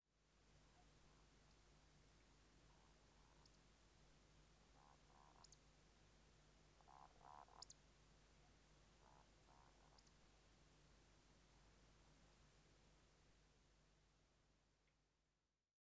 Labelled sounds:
Eurasian Woodcock (Scolopax rusticola)
- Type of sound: call, flight call
- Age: adult
- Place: Rùm, Highland Council, Scotland, United Kingdom
- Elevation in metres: 10
- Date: 2022-03-25 05:03